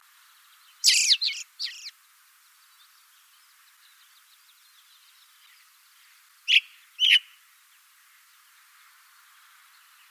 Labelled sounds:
Ring Ouzel (Turdus torquatus)
- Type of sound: alarm call, call, song
- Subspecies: alpestris
- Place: Rüschegg, Schwarzenburg District, Canton of Bern, Switzerland
- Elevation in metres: 1600
- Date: 2015-05-31 06:00
- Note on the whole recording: same ind. as XC246985